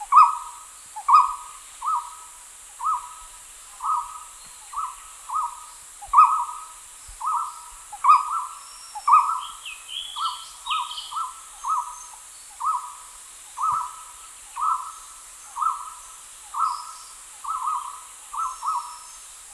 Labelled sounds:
Golden-throated Barbet (Psilopogon franklinii)